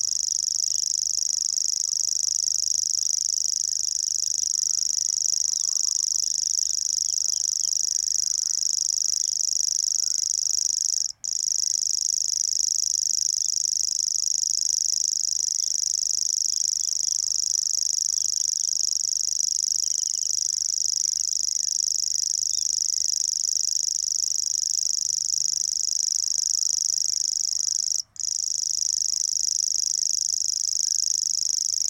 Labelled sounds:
Common Grasshopper Warbler (Locustella naevia)
- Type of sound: song